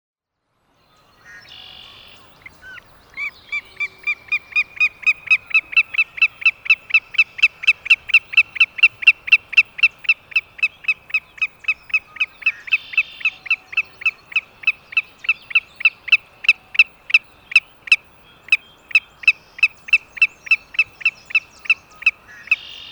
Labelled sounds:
Willet (Tringa semipalmata)
- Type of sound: call
- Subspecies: semipalmata
- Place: Barn Island Wildlife Management Area, New London Co., Connecticut, United States
- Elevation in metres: 3
- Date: 2010-05-08 8:20